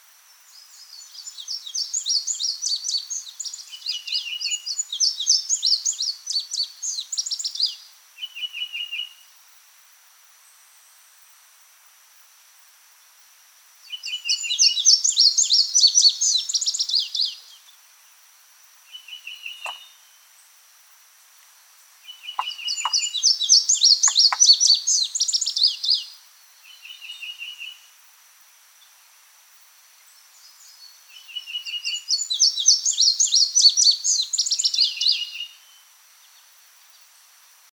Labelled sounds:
Indigo Bunting (Passerina cyanea)
- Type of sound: song